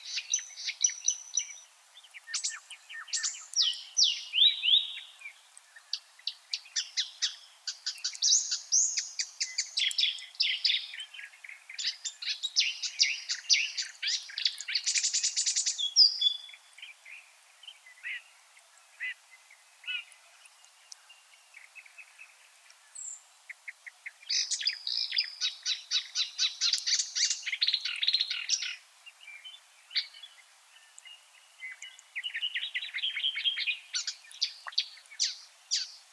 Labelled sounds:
Marsh Warbler (Acrocephalus palustris)
- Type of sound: song